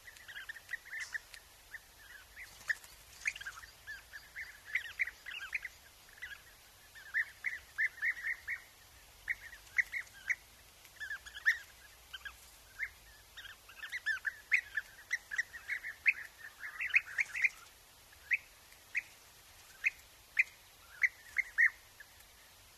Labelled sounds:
European Bee-eater (Merops apiaster)